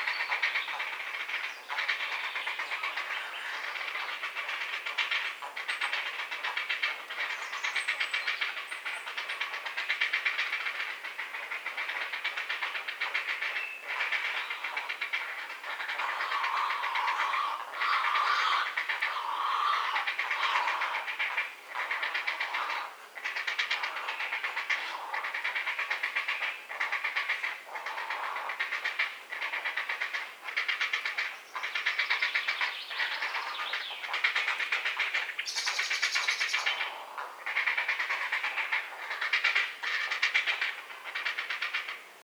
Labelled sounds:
Grey Heron (Ardea cinerea)
- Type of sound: begging call